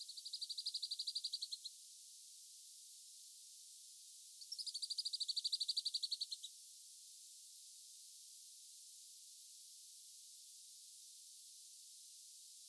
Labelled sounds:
Plain-mantled Tit-Spinetail (Leptasthenura aegithaloides)